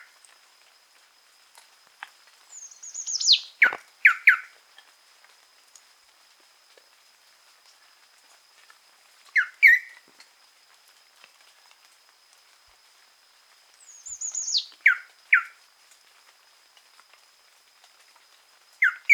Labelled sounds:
Long-billed Wren (Cantorchilus longirostris)